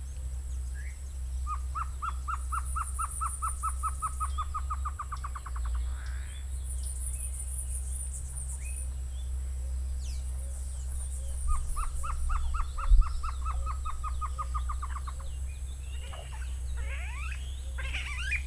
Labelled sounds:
Great Antshrike (Taraba major)
- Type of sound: song